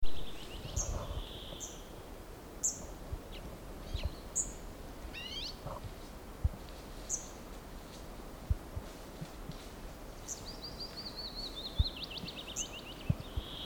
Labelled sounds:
Arctic Warbler (Phylloscopus borealis)
- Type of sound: call
- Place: Strand, Pasvik valley, Finmark, Norway
- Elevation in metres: 20
- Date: 2010-06-15 12:00